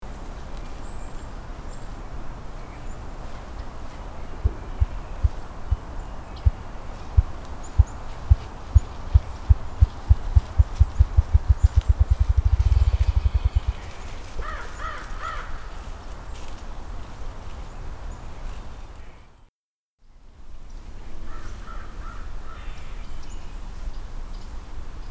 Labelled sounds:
Ruffed Grouse (Bonasa umbellus)
- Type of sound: drumming
- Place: Lake Bemidji State Park, Beltrami, Minnesota, United States
- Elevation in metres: 420
- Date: 2013-05-05 19:12
- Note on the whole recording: Unseen bird performing drumming display in open mixed woodland. This recording contains 7 consecutive displays which were given at intervals of approximately 2 to 2.5 minutes. Intervals removed due to mic handling noise, etc. During display 3, I had to change position to avoid an unpleasant encounter with a wandering and rather oblivious striped skunk... Recorded with Olympus LS-10S and Sennheiser ME66 (both with low cut setting disabled). No filtering